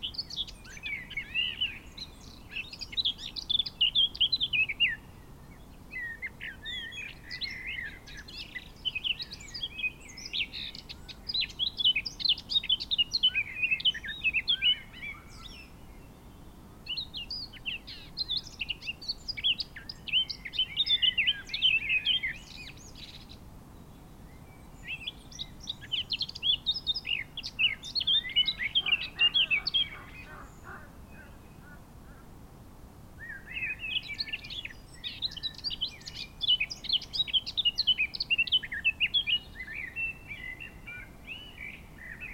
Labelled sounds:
Eurasian Blackcap (Sylvia atricapilla)
- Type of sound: song